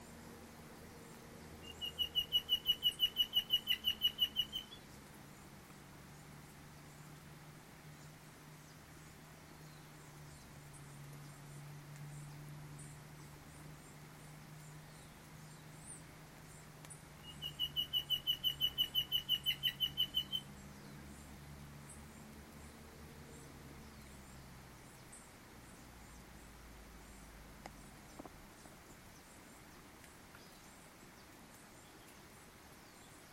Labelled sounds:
Rufous-breasted Antpitta (Grallaricula leymebambae)
- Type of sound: song
- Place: Carpish Tunnel track, Huanuco, Peru
- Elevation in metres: 2675
- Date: 2011-05-07 08:21
- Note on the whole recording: After playback. Distance to mic. 3-4m, seen, same individual as 04/07/2011